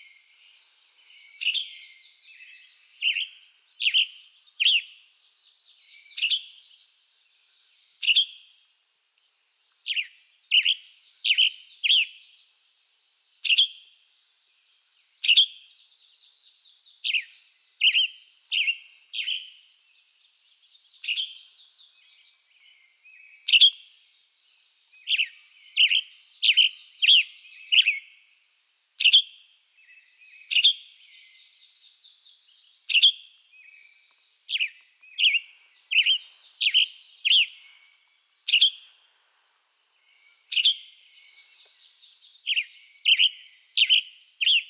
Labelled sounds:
Western Tanager (Piranga ludoviciana)
- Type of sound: dawn song